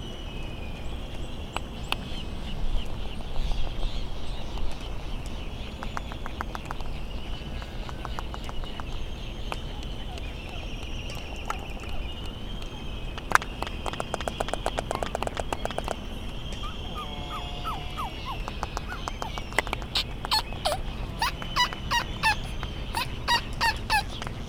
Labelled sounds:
Laysan Albatross (Phoebastria immutabilis)